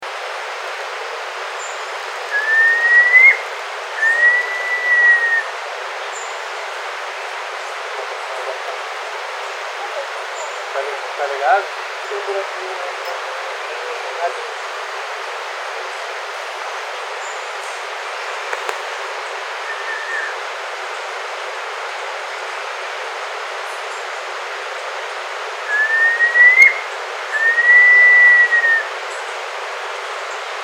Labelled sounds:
Barred Puffbird (Nystalus radiatus)
- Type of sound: song
- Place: Distrito Metropolitano de Quito, Pichincha, Ecuador
- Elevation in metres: 1900
- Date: 2014-07-08 07:30